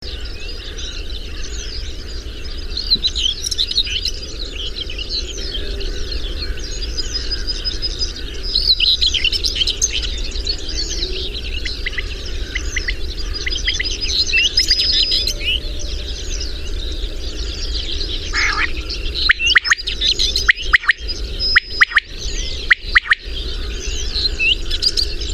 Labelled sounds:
Common Quail (Coturnix coturnix)
- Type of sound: song
- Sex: male
- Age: adult
- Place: Arrondissement de Chalon-sur-Saône (near Saint-Maurice-en-Rivière), Saône-et-Loire, Bourgogne-Franche-Comté, France
- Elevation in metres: 170
- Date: 2021-06-18 05:30